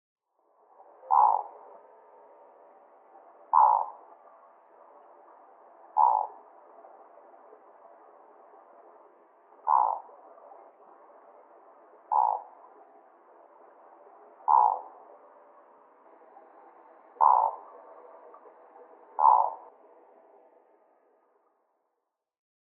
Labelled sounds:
Black-throated Loon (Gavia arctica)
- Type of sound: call
- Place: Ringsaker, Hedmark, Norway
- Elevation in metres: 650
- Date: 2013-08-24 16:30